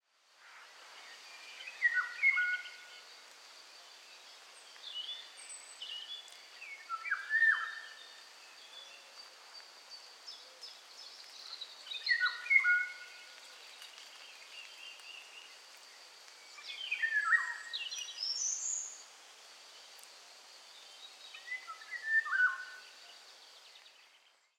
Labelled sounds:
Eurasian Golden Oriole (Oriolus oriolus)
- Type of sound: song
- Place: Parigné-l'Évêque, Sarthe, Pays de la Loire, France
- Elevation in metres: 90
- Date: 2021-05-19 16:30